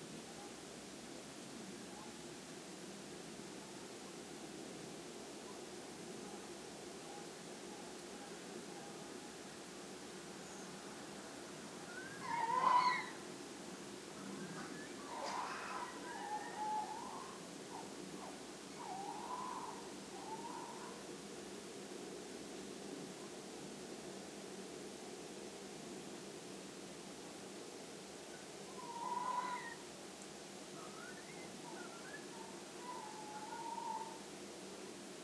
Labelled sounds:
Tawny Owl (Strix aluco)
- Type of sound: call